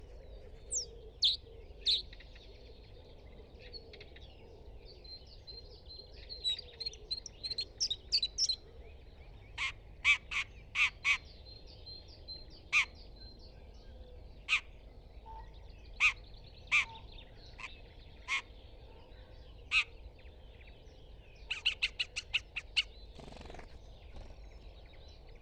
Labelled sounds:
Red-backed Shrike (Lanius collurio)
- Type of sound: song
- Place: Häcklebergsviken, Trögden, Uppsala län, Sweden
- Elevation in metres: 0
- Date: 2023-05-11 06:31